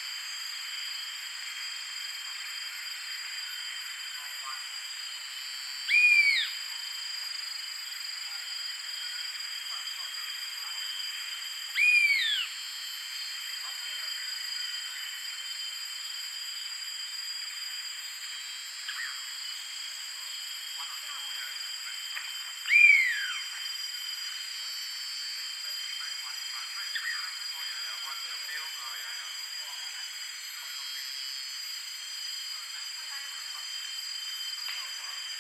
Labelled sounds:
Black-and-yellow Broadbill (Eurylaimus ochromalus)